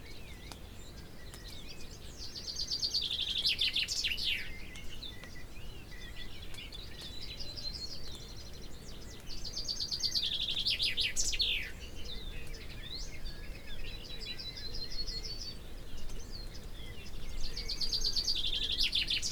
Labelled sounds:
Common Chaffinch (Fringilla coelebs)
- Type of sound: song